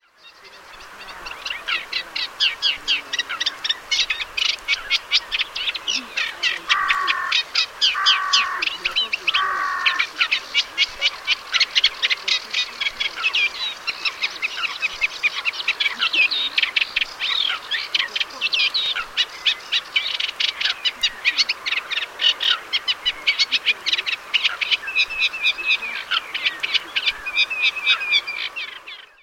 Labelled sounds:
Eurasian Reed Warbler (Acrocephalus scirpaceus)
- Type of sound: song
- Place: Dombes swamp, France
- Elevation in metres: 280
- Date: 2012-05-01 14:35